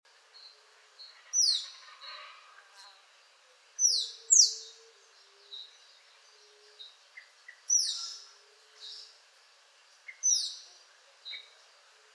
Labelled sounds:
Rose-throated Becard (Pachyramphus aglaiae)
- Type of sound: call
- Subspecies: albiventris
- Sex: female, male
- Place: Arroyo La Aduana, Álamos, Sonora, Mexico
- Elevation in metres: 700
- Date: 2019-07-23 08:51
- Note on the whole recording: different from the pair recorded earlier; interval altered at 1:25, the female louder (closer), carrying nesting material while calling